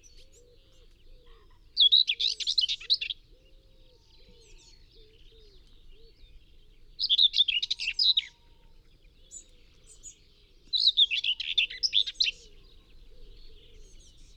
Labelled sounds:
Common Whitethroat (Curruca communis)
- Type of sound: song